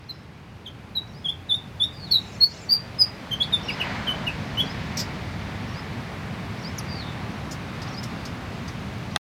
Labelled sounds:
Olive Sunbird (Cyanomitra olivacea)
- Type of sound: song
- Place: Cebe, South Africa
- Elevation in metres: 10
- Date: 2015-06-27 08:30
- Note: Song and calls given by an adult from indigenous bush